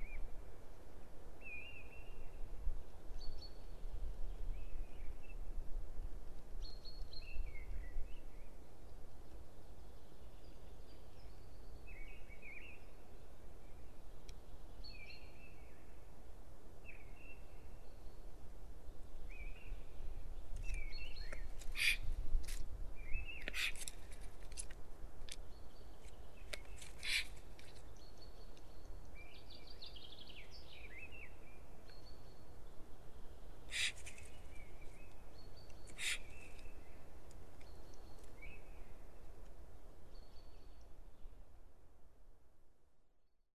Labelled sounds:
Black Stork (Ciconia nigra)